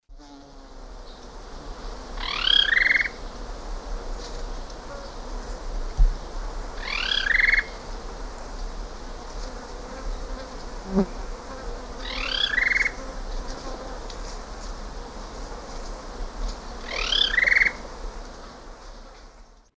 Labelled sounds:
Speckle-breasted Wren (Pheugopedius sclateri)
- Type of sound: call
- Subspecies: paucimaculatus
- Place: Los Ríos: Jauneche, Ecuador
- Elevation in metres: 70